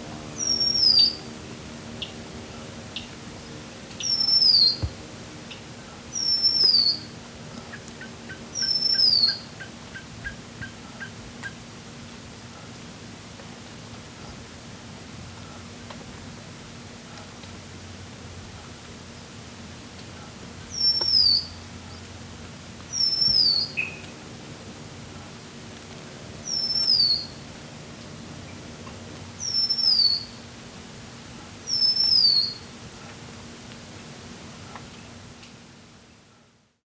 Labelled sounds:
Band-winged Nightjar (Systellura longirostris)
- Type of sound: song